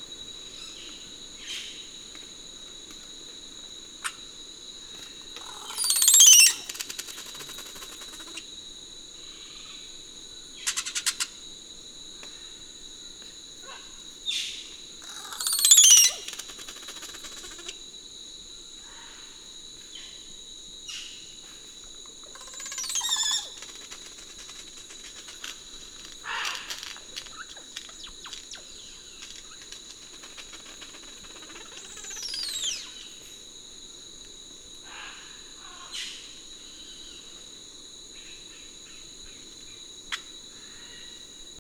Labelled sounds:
Crested Oropendola (Psarocolius decumanus)